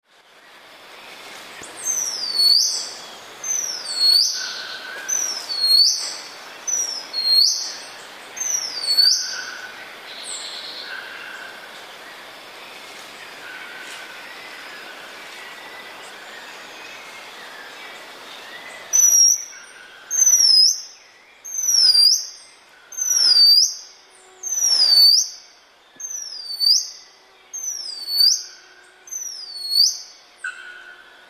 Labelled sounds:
Brazilian Laniisoma (Laniisoma elegans)
- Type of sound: song
- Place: Mata dos Caetés, Vargem Alta, Espírito Santo, Brazil
- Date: 2013-11-07 08:30